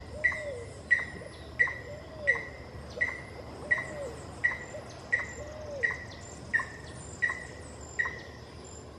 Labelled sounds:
Rufous-necked Wood Rail (Aramides axillaris)
- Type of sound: song
- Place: Playa el Morro, Tumaco, San Andres de Tumaco, Nariño, Colombia
- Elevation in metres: 0
- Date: 2018-06-04 05:30